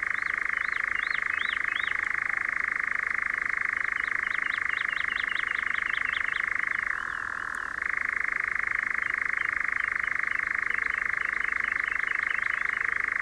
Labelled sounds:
European Nightjar (Caprimulgus europaeus)
- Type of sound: song